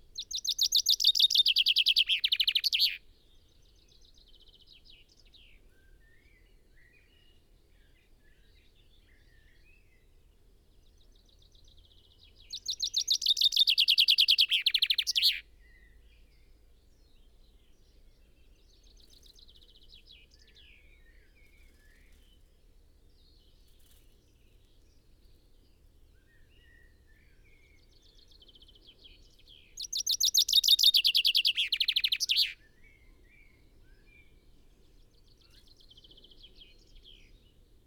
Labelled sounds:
Common Chaffinch (Fringilla coelebs)
- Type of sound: song